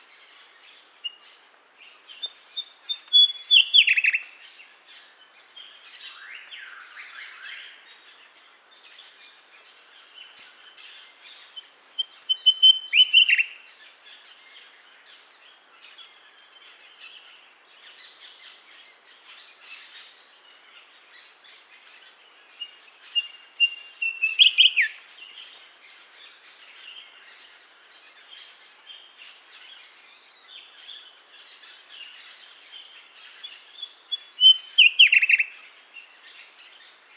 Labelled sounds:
Grey-bellied Tesia (Tesia cyaniventer)
- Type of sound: song